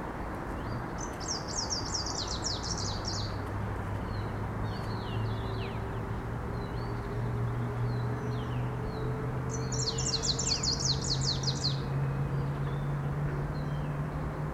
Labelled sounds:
Greenish Warbler (Phylloscopus trochiloides)
- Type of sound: song